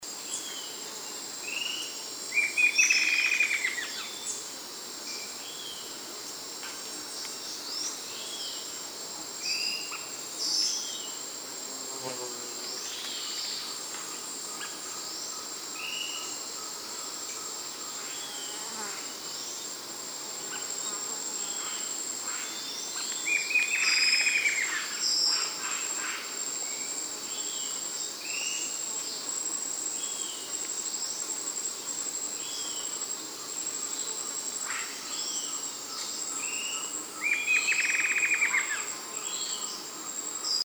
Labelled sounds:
Rufous-margined Antwren (Herpsilochmus rufimarginatus)
- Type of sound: song
- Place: RPPN Estação Veracel, Porto Seguro, Bahia, Brazil
- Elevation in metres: 90
- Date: 2001-11-06 09:35
- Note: humid forest on white sand